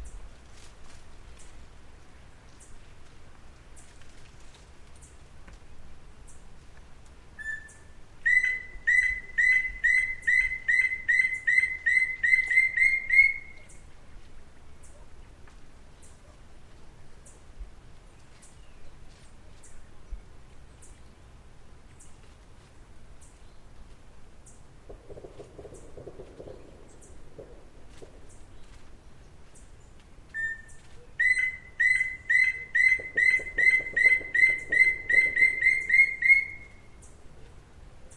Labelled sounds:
Chestnut-naped Antpitta (Grallaria nuchalis)
- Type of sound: song